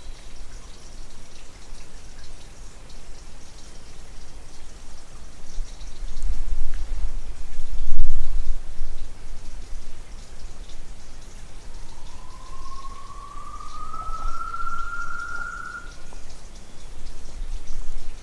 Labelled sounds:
Rufous-tailed Antthrush (Chamaeza ruficauda)
- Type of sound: song